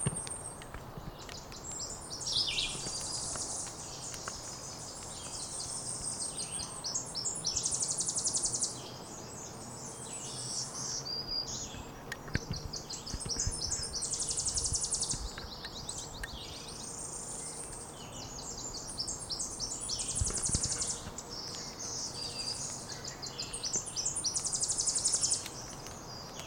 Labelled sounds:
Black-throated Green Warbler (Setophaga virens)
- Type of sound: song